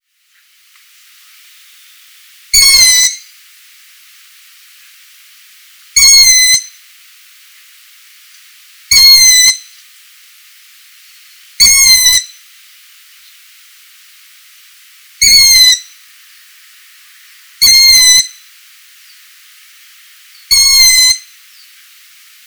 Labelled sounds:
Long-eared Owl (Asio otus)
- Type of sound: begging call
- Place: Kvaløya, Tromsø, Norway
- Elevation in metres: 30
- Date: 2023-06-16 16:30